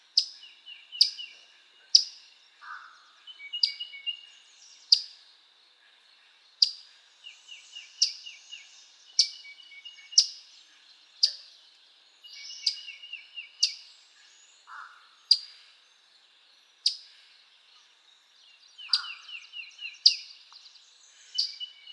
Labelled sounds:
Kentucky Warbler (Geothlypis formosa)
- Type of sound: call
- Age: adult
- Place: McCormack Lake, Mark Twain NF, MO, United States
- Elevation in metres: 180
- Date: 2023-05-23 07:40
- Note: calls from a perch about 4 m up; different from any recorded earlier